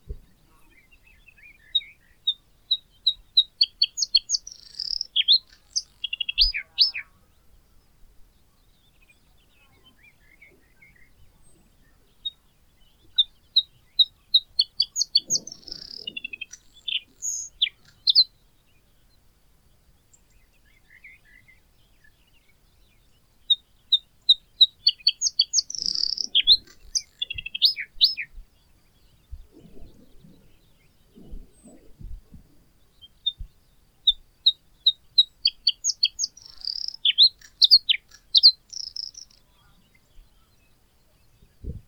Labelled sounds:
Bluethroat (Luscinia svecica)
- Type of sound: song
- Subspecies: azuricollis
- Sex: male
- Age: adult
- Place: Sierra Norte (near Canencia), Madrid, Community of Madrid, Spain
- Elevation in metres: 1550
- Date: 2020-06-05 10:30
- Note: Macho cantando en lo alto de un piorno serrano ( Cytisus oromediterraneus ). Grabación se realizó en un collado de montaña a una altitud aproximada de 1600 metros. El hábitat está formado por manchas de matorral de montaña de Cytisus oromediterraneus y praderas frescas con presencia de pequeños arroyos y tollas en los alrededores. Edición con Audacity, reducción de ruido